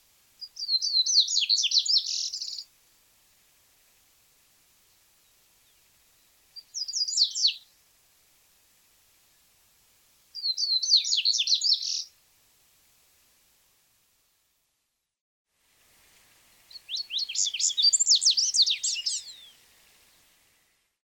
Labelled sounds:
Yellow-bellied Seedeater (Sporophila nigricollis)
- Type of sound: song